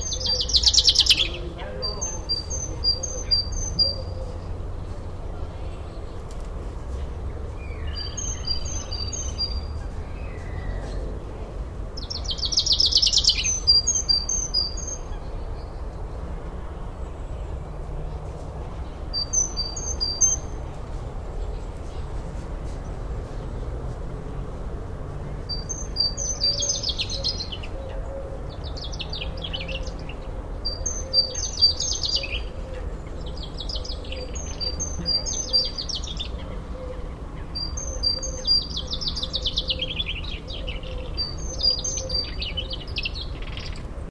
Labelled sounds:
Common Chaffinch (Fringilla coelebs)